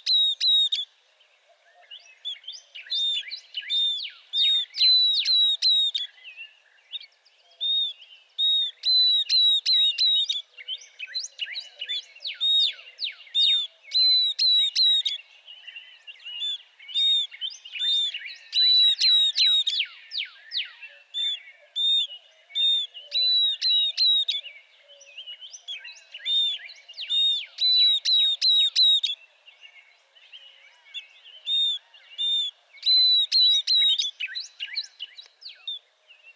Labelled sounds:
Northern Beardless Tyrannulet (Camptostoma imberbe)
- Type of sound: dawn song